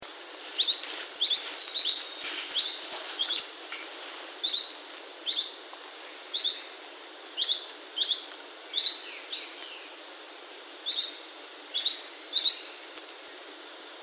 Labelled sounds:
Pallid Spinetail (Cranioleuca pallida)
- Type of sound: call
- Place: Trilha do Tanque Grande, Brazil
- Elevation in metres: 1300
- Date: 2021-01-07 07:00